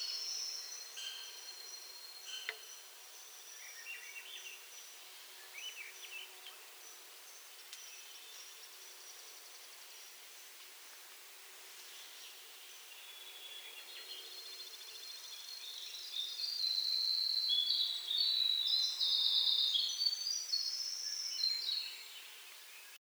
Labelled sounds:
Winter Wren (Troglodytes hiemalis)
- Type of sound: song